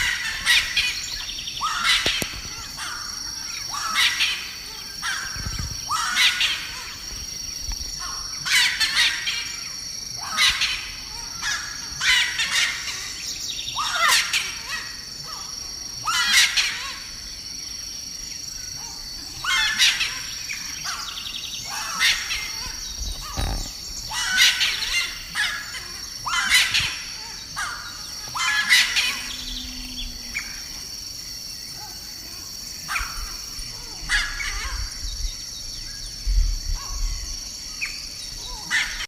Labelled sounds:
Giant Wood Rail (Aramides ypecaha)